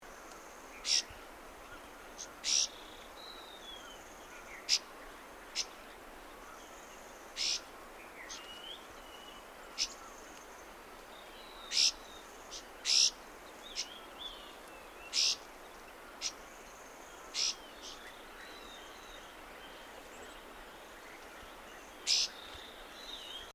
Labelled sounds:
Bhutan Laughingthrush (Trochalopteron imbricatum)
- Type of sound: song
- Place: Lama Camp, Arunachal Pradesh, India
- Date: 2009-02-13